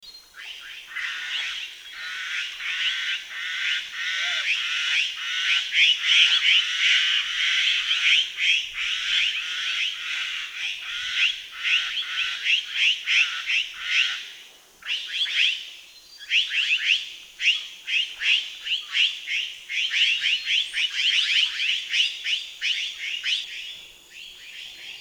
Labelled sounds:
Transvolcanic Jay (Aphelocoma ultramarina)
- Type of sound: call
- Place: Cerro La Bufa, San Sebastián del Oeste, Jalisco, Mexico
- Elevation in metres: 2500
- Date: 2015-05-26 17:45
- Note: natural vocalization; two call types from an unseen (at the time of the recording) flock. Since the flock wasn't seen while this recording was made, I can't say for certain that the harsh calls aren't being made by Steller's Jays. But when we did find the flock there was no sign of that species, and the call also sounds a bit wrong for Steller's to me. So I suspect it was the Transvolcanic Jays making both calls in this cut. Habitat was tall pine-oak forest